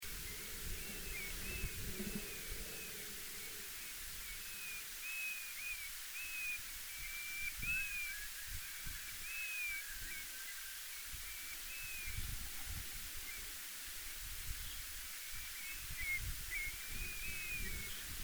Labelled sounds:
European Golden Plover (Pluvialis apricaria)
- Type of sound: song
- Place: Sokas, Latvia
- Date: 2010-05-03 8:00